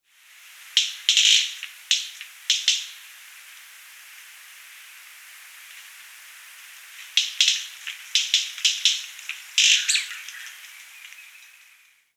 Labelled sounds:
White-bearded Manakin (Manacus manacus)
- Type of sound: song
- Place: PN Iguazu-Macuco, Misiones, Argentina
- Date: 1998-07-15